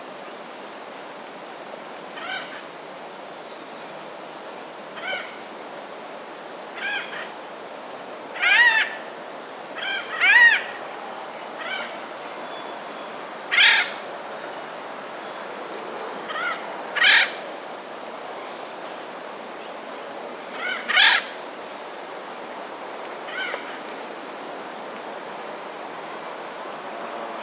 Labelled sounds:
Acorn Woodpecker (Melanerpes formicivorus)
- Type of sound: call
- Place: Mesa del Campanero, Sonora, Mexico
- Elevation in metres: 2100
- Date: 2015-08-14 08:10